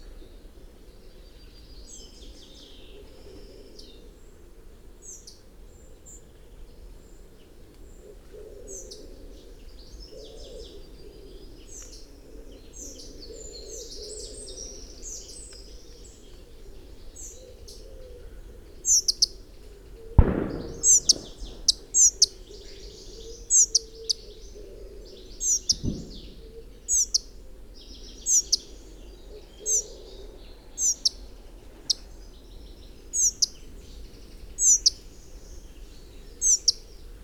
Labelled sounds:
Spotted Flycatcher (Muscicapa striata)
- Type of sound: call